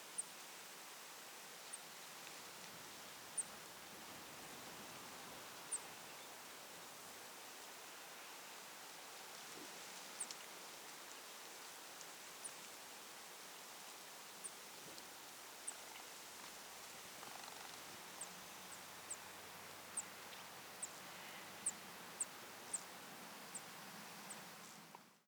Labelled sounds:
Rock Bunting (Emberiza cia)
- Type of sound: call